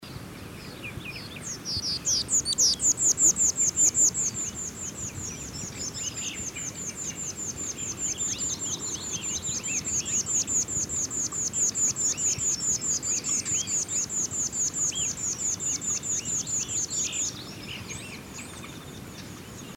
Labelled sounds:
Silver-backed Tanager (Stilpnia viridicollis)
- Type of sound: song
- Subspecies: fulvigula
- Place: Loja: 2 km E Cariamanga, Ecuador
- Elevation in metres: 2300
- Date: 1991-04-09